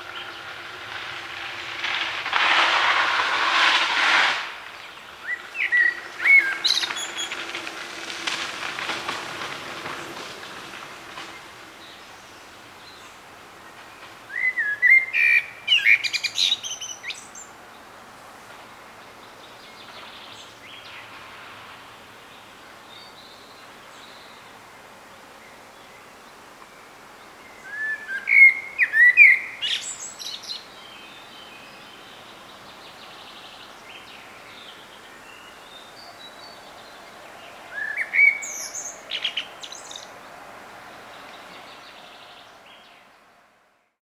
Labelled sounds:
Common Blackbird (Turdus merula)
- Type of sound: song